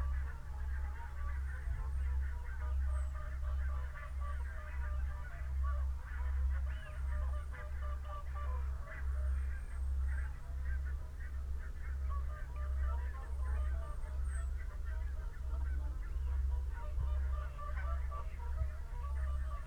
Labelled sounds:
Barnacle Goose (Branta leucopsis)